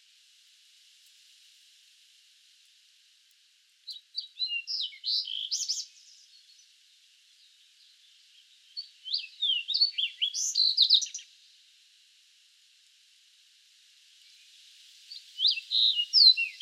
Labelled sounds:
Slate-colored Fox Sparrow (Passerella schistacea)